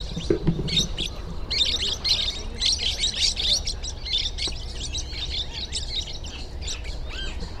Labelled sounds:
Mexican Parrotlet (Forpus cyanopygius)
- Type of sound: call, flight call
- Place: rancho la felicidad cuauthemoc Colima, Colima, Mexico
- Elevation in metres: 600
- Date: 2016-05-18 09:00